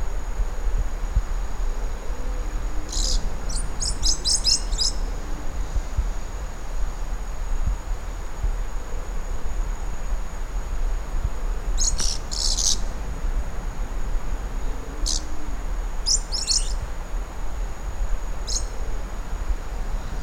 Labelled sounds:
Cardinal Lory (Pseudeos cardinalis)
- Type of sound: perched birds